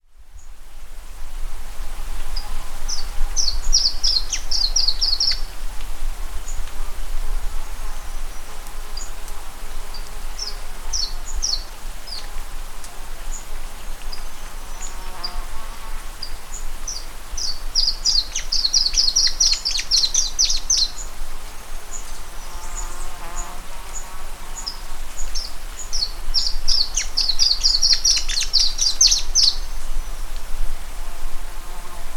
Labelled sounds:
Chestnut-bellied Flowerpiercer (Diglossa gloriosissima)
- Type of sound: song
- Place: Montezuma Peak Road, Pueblo Rico, Risaralda, W Andes - Tatama National Park, Colombia
- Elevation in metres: 2500